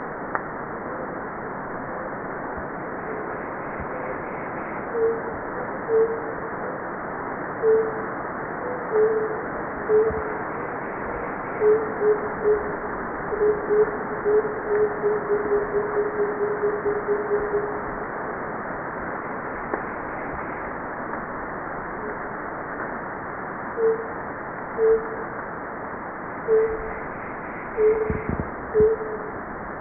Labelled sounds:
Tambourine Dove (Turtur tympanistria)
- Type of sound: song